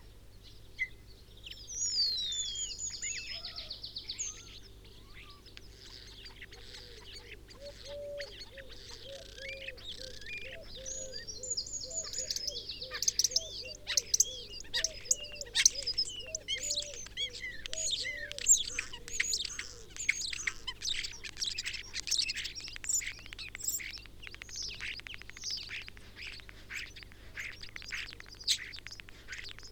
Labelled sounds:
Common Starling (Sturnus vulgaris)
- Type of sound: call